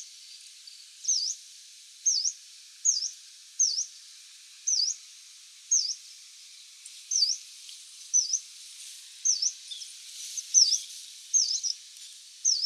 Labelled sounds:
Yellow-browed Warbler (Phylloscopus inornatus)
- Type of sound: call